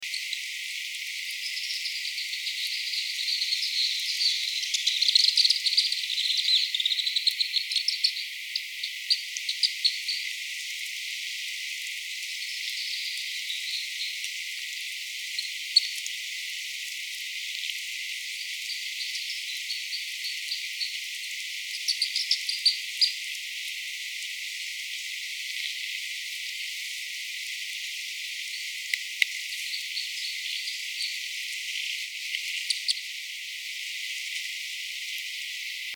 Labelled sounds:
American Black Swift (Cypseloides niger)
- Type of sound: call, song
- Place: Andrews Glacier Cave, Rocky Mountain NP, Larimer Co., Colorado, United States
- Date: 2007-08-30 05:55
- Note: song/call from birds flying around the mouth of the cave in the pre-dawn